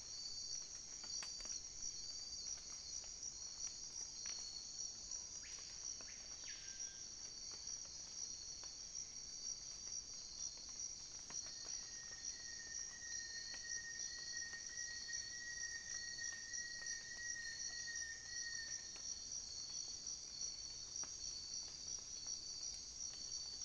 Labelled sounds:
Black-throated Antshrike (Frederickena viridis)
- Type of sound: song